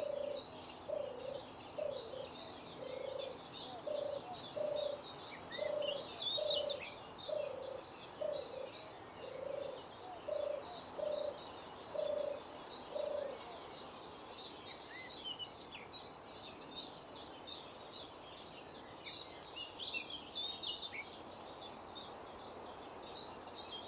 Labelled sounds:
European Turtle Dove (Streptopelia turtur)
- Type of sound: song